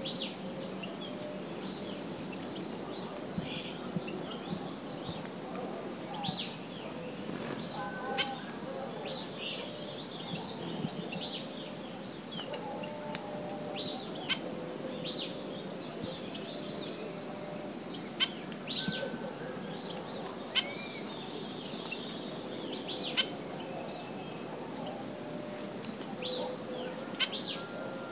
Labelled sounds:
Golden-rumped Euphonia (Chlorophonia cyanocephala)
- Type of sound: call